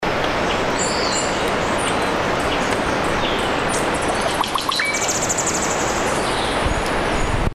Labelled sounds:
Dusky-green Oropendola (Psarocolius atrovirens)
- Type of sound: song
- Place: Aguas Calientes, Cuzco, Peru
- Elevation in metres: 2000
- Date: 2011-11-17 10:00